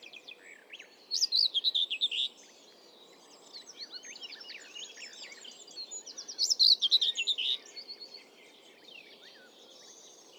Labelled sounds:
Common Whitethroat (Curruca communis)
- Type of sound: song
- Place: Basildon District (near Billericay), Essex, England, United Kingdom
- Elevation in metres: 60
- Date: 2015-05-23 05:00
- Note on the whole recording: Thanks to Jarek Matusiak for species confirmation